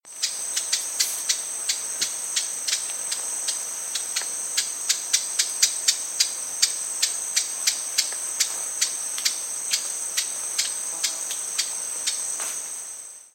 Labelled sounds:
Trilling Gnatwren (Ramphocaenus melanurus)
- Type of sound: call
- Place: Montsinéry, sentier du bagne des Annamites, French Guiana
- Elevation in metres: 20
- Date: 2019-10-05 10:30